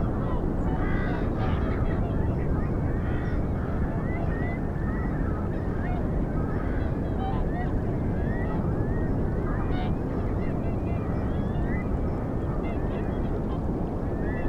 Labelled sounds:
Whooper Swan (Cygnus cygnus)
- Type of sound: call, flight call
- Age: adult
- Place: Budle Bay, Northumberland, England, United Kingdom
- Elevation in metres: 0
- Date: 2019-11-06 08:05
- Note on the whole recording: Whooper swan call ... not filtered ... SASS ... background noise ... roaring sea ... birds leaving roost ... taken from extended recording